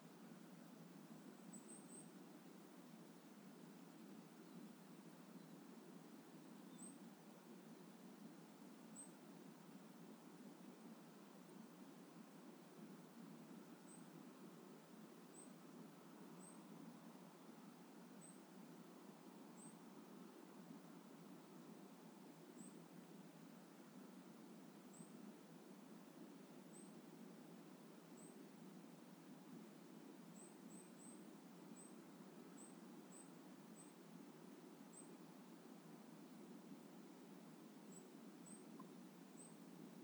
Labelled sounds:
Goldcrest (Regulus regulus)
- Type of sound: call
- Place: Bobingen / Schwettinger -in Bayern, Germany
- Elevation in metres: 516
- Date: 2020-10-31